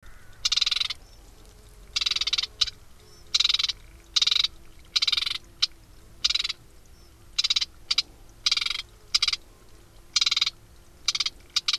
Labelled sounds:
Sedge Warbler (Acrocephalus schoenobaenus)
- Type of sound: alarm call
- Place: Macharioch, Kintyre, United Kingdom
- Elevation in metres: 30
- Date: 2012-07-17 14:00